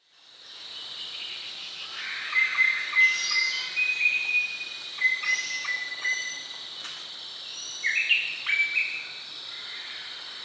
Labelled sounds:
Crimson Rosella (Platycercus elegans)
- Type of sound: song
- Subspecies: nigrescens
- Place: Wooroonooran, Tablelands Regional, Queensland, Australia
- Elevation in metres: 750
- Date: 2018-08-25 17:00